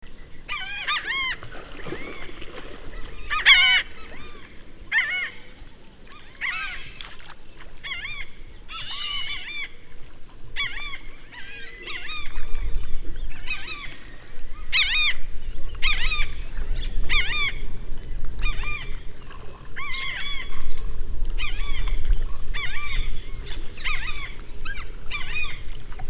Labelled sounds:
Large-billed Tern (Phaetusa simplex)
- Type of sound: flight call
- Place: Munoz, Apure, Venezuela
- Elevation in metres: 80
- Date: 2009-02-23 08:30